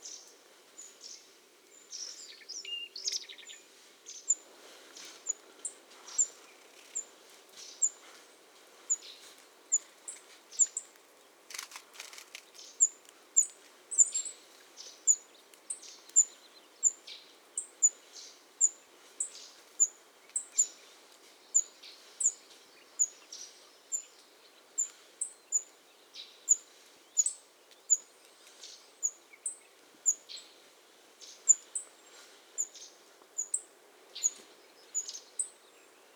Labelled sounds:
Black-faced Bunting (Emberiza spodocephala)